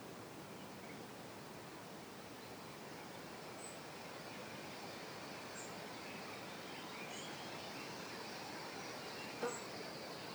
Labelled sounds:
Spotted Flycatcher (Muscicapa striata)
- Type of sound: call